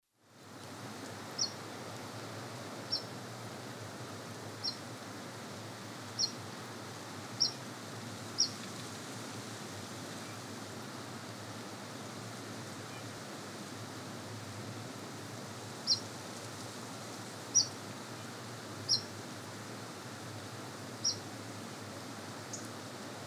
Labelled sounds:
Hume's Leaf Warbler (Phylloscopus humei)
- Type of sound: call
- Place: Horssten, Uppland, Sweden
- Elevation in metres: 0
- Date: 2011-10-29 11:56